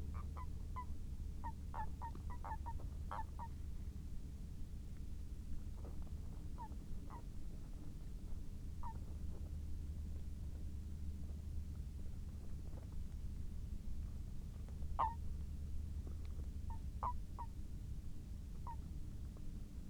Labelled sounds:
Common Toad (Bufo bufo)
- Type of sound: advertisement call